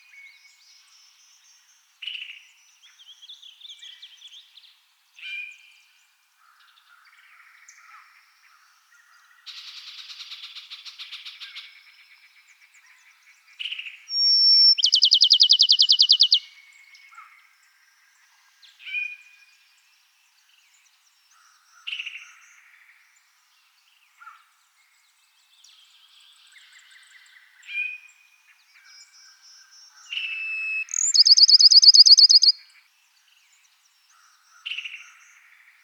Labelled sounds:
Bachman's Sparrow (Peucaea aestivalis)
- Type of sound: song